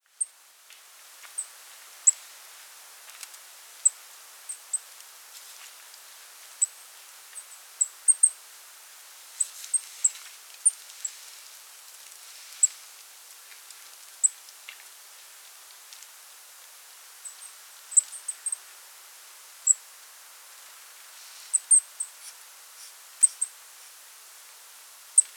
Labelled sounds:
Golden-crowned Kinglet (Regulus satrapa)
- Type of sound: call
- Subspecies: olivaceus
- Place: Wolf Creek Trail, Olympic National Park, Washington, United States
- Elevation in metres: 1400
- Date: 2021-10-04 14:25